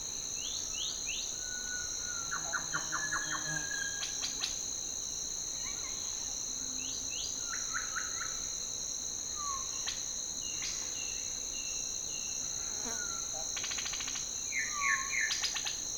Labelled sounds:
Tagula Shrikethrush (Colluricincla discolor)
- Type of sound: song